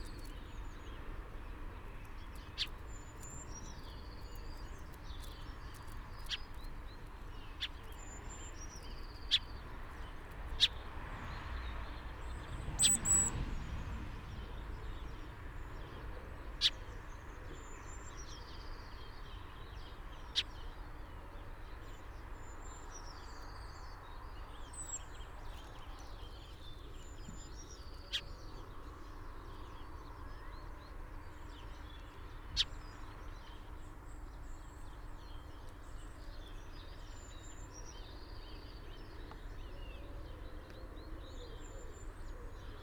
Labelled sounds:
Eurasian Tree Sparrow (Passer montanus)
- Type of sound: call
- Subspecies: montanus
- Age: adult
- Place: Ryedale District, (near Helperthorpe), North Yorkshire, England, United Kingdom
- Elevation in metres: 80
- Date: 2020-02-05 06:40
- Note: Tree sparrow call ... parabolic ... not filtered ... background noise